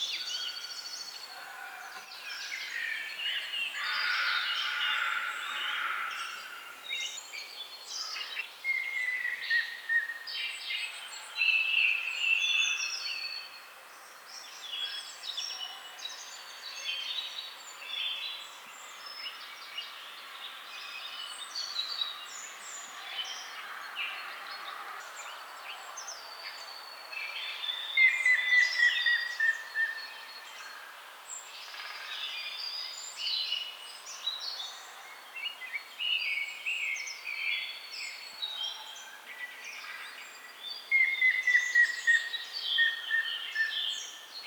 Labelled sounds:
Grey-headed Woodpecker (Picus canus)
- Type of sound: song